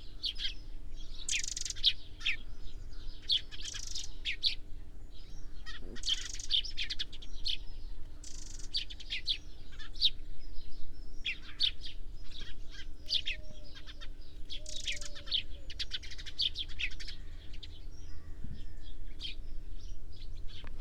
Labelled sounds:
Eurasian Tree Sparrow (Passer montanus)
- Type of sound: call